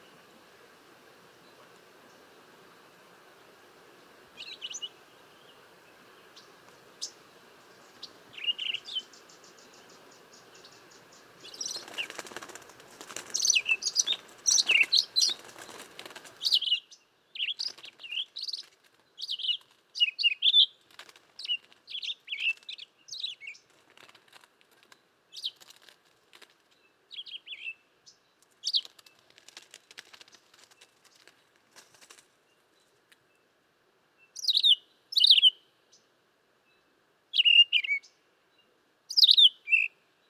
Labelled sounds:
Townsend's Solitaire (Myadestes townsendi)